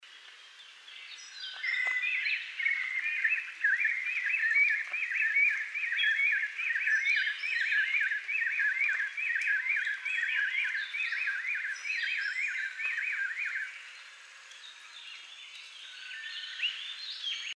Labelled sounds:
Singing Quail (Dactylortyx thoracicus)
- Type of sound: song
- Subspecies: dolichonyx
- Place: Canada Honda, near El Triunfo, Chiapas, Mexico
- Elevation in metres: 1400
- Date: 2015-03-27 07:07